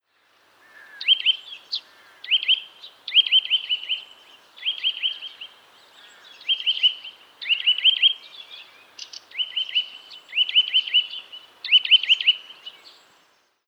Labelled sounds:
Eurasian Nuthatch (Sitta europaea)
- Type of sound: call
- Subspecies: europaea
- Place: Tartu, Tartu City, Tartu maakond, Estonia
- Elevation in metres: 70
- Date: 2021-04-03 10:00